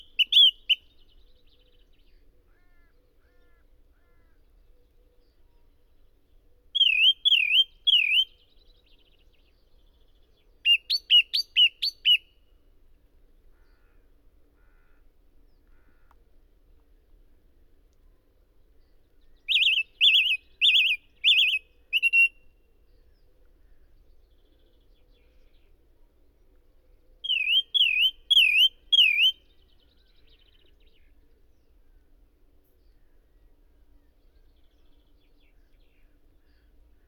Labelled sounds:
Song Thrush (Turdus philomelos)
- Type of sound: song
- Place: Ryedale District (near Helperthorpe), North Yorkshire, England, United Kingdom
- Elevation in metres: 80
- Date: 2017-06-08 05:06